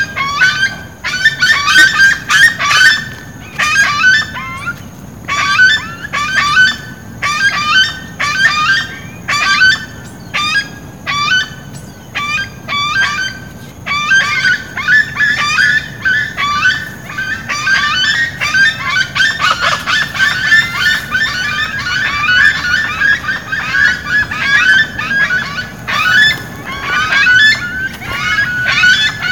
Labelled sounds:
Chestnut-winged Chachalaca (Ortalis garrula)
- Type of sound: song